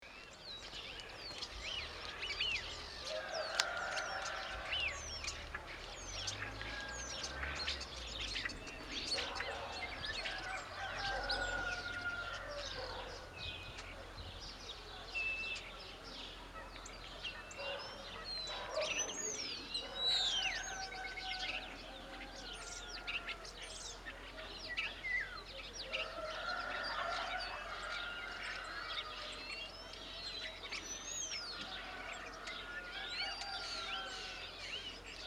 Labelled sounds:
Common Starling (Sturnus vulgaris)
- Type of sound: song
- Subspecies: vulgaris
- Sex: male
- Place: Toky, Pidvolochys'kyi district, Ternopil's'ka oblast, Ukraine
- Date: 2016-03-30 10:23